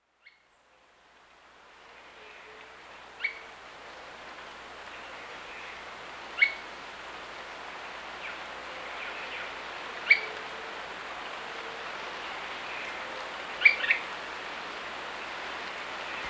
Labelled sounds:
Brown-crested Flycatcher (Myiarchus tyrannulus)
- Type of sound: call
- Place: Caño Orosi, Finca Candalayes, Vereda Candalayes, Trinidad, Casanare, Colombia
- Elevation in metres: 180
- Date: 2012-07-21 08:00
- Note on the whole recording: Mata de monte..Reference:OHMJPLFB950